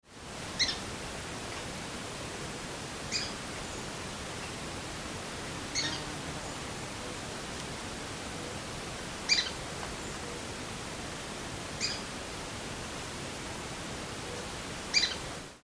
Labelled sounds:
Stub-tailed Spadebill (Platyrinchus cancrominus)
- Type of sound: song?
- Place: Lamanai Outpost Lodge, Belize
- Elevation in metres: 20
- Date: 2011-03-30